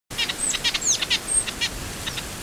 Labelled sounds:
Kilombero Weaver (Ploceus burnieri)
- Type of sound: song
- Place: Kilombero river (sailing on the river), near Ifakara bridge, Ulanga, Morogoro Region, Tanzania
- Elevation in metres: 245
- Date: 2019-06-29 14:30